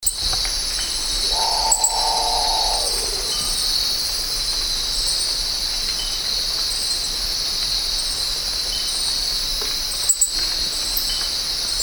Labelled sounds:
Great Potoo (Nyctibius grandis)
- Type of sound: song
- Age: adult
- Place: Puerto Rico, Manuripi, Pando Department, Bolivia
- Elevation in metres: 170
- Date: 2019-08-10 05:52